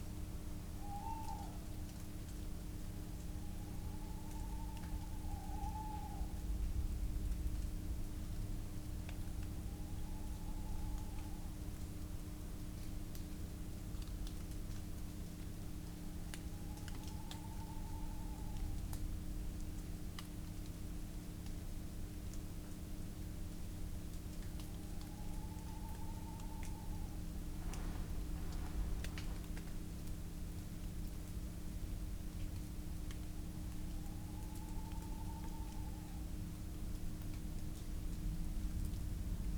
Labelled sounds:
Tawny Owl (Strix aluco)
- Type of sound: call